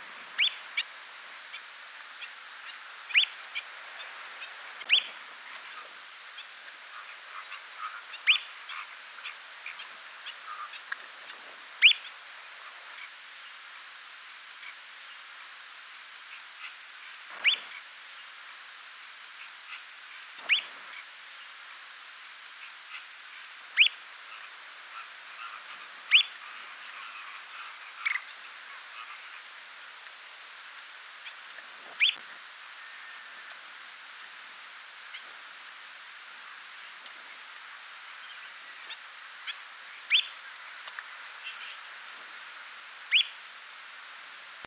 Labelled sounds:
White-fronted Plover (Charadrius marginatus)
- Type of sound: call